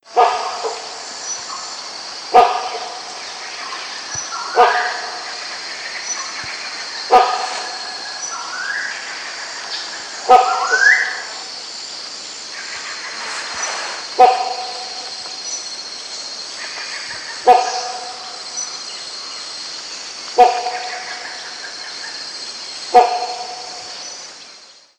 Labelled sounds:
Great Hornbill (Buceros bicornis)
- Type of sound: call
- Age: adult
- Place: Kaziranga National Park, Assam, India
- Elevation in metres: 90
- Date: 2010-12-19 09:00